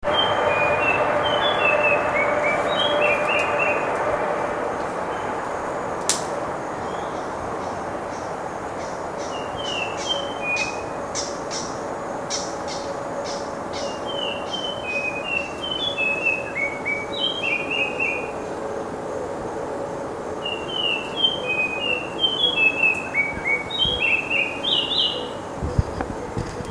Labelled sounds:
Bearded Scrub Robin (Cercotrichas quadrivirgata)
- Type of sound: song
- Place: Arabuko-Sokoke Forest, Kenya
- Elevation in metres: 0